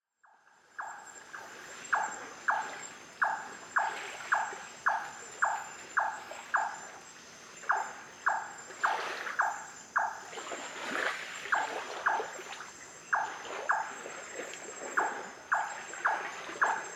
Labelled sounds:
Large-tailed Nightjar (Caprimulgus macrurus)
- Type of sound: song
- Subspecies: schlegelii
- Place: near Marandan Weser, Batanta, Indonesia
- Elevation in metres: 30
- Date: 2019-08-24 18:30